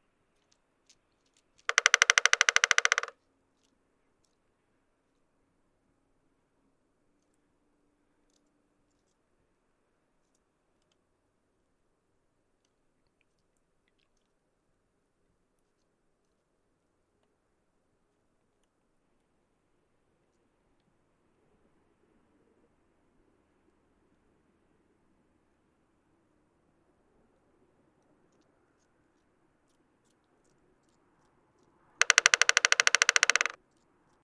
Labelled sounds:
American Three-toed Woodpecker (Picoides dorsalis)
- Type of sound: drumming